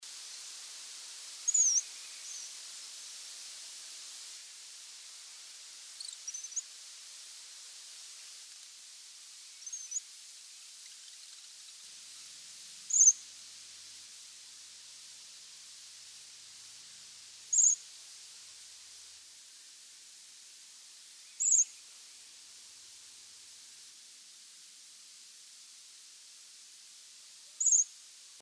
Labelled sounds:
Crested Becard (Pachyramphus validus)
- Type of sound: call
- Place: Serra da Cantareira, Mairiporã, São Paulo, Brazil
- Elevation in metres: 950
- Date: 1999-10-10 16:30
- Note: DCB 288-4